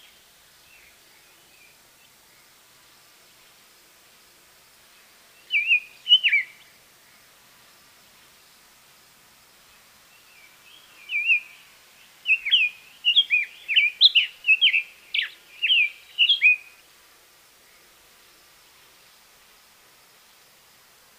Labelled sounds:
Summer Tanager (Piranga rubra)
- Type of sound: song